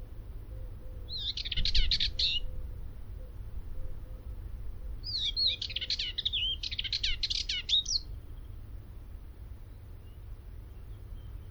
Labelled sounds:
Sardinian Warbler (Curruca melanocephala)
- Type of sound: song